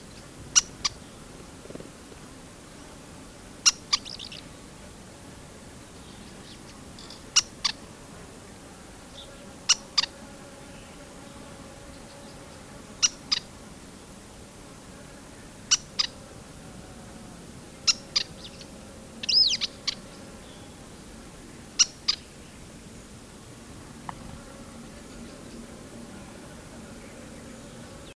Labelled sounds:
Grey-and-white Tyrannulet (Pseudelaenia leucospodia)
- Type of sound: dawn song